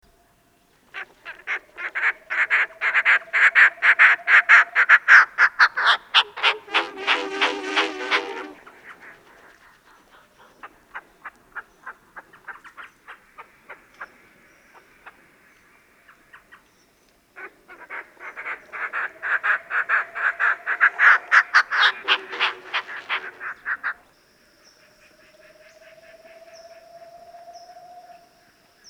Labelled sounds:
Imperial Snipe (Gallinago imperialis)
- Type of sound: roding
- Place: Yanacocha reserve, Pichincha, Ecuador
- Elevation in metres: 4200
- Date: 2016-10-22 05:35
- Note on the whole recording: sounds during the pre-dawn roding display from four different birds (with one in particular close and on-target, the others mostly far in the background). The bird was visible for most of this recording, flying high overhead. There was a lot of variability in the whooshing sound made during the moderately shallow stoops made at the end of each vocal element; at times there was almost no mechanical sound produced at all, while during others it was loud and prevalent. Habitat was dense elfin forest on steep terrain